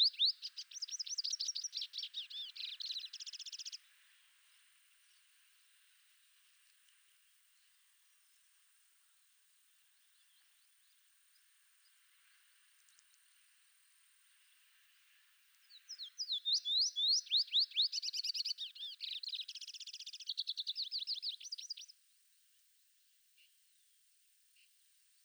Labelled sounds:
Cinnamon-rumped Seedeater (Sporophila torqueola)
- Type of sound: song